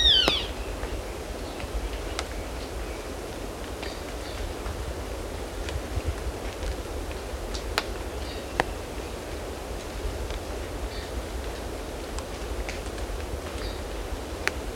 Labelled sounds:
Olive-backed Woodcreeper (Xiphorhynchus triangularis)
- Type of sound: call